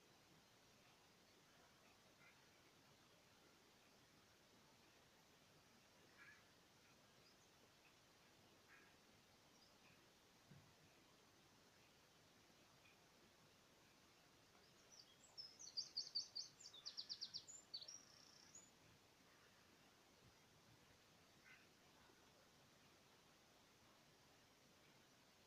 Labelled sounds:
Eurasian Wren (Troglodytes troglodytes)